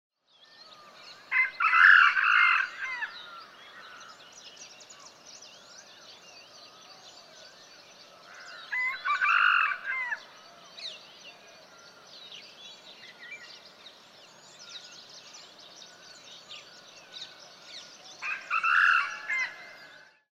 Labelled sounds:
Red Junglefowl (Gallus gallus)
- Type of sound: call
- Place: Rishikesh canal road, India
- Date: 2019-04-20 06:00